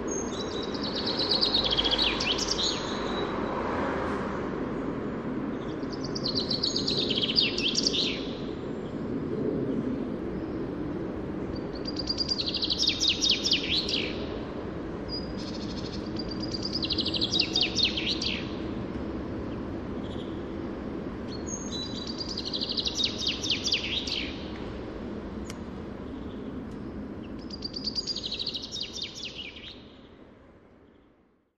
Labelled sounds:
Common Chaffinch (Fringilla coelebs)